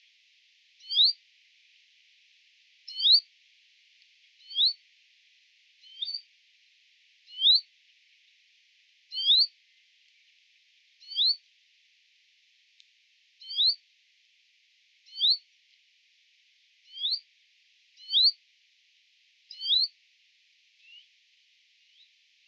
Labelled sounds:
Lesser Redpoll (Acanthis cabaret)
- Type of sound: song
- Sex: male
- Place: Mount Cargill, Dunedin City, Otago, New Zealand
- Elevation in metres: 212
- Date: 2017-02-03 08:00